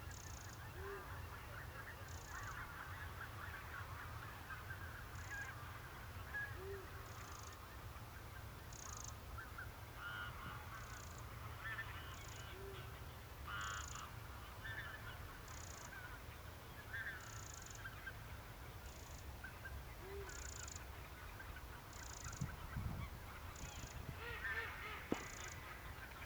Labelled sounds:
Eurasian Eagle-Owl (Bubo bubo)